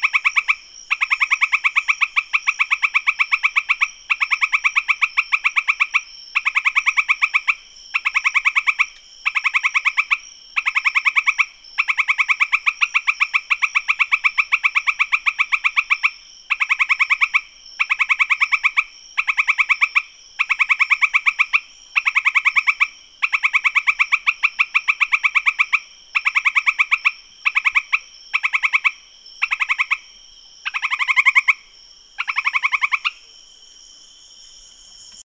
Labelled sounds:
White-crowned Tapaculo (Scytalopus atratus)
- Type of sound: song